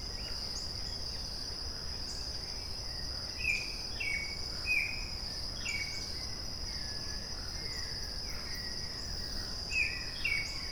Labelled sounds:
Red-crowned Ant Tanager (Habia rubica)
- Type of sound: song